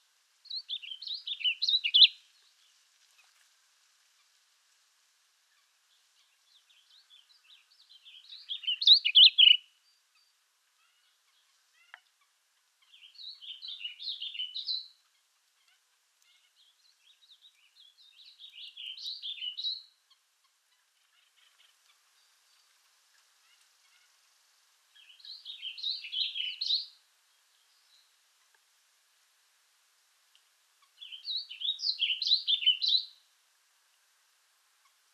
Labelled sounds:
Warbling Vireo (Vireo gilvus)
- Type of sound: song